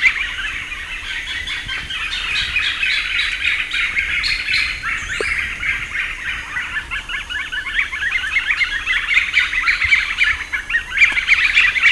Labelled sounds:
White-fronted Nunbird (Monasa morphoeus)
- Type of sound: song